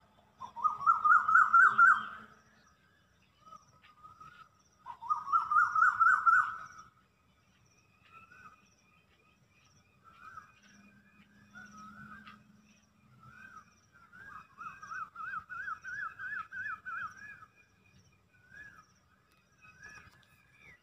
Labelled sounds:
Asian Koel (Eudynamys scolopaceus)
- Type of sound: aberrant, call
- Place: Jodhpur, Jodhpur, Rajasthan, India
- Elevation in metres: 240